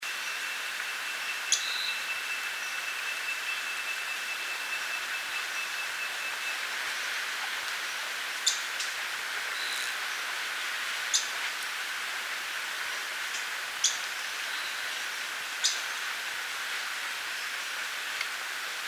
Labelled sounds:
Bahia Tyrannulet (Phylloscartes beckeri)
- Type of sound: call
- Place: Boa Nova, Wet Forest, state of Bahia, Brazil
- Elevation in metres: 820
- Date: 2009-07-30 12:17